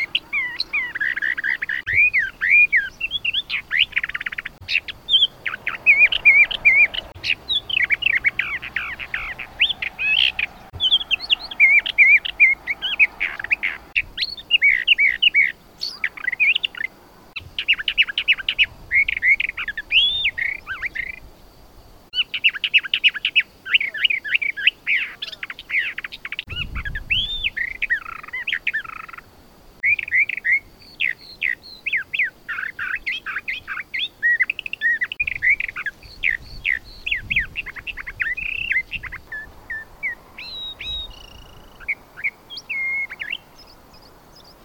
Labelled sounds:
Eastern Orphean Warbler (Curruca crassirostris)
- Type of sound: song